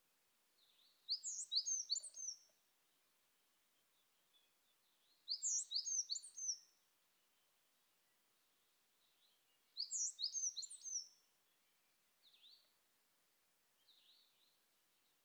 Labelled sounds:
Yellow-bellied Tit (Pardaliparus venustulus)
- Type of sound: song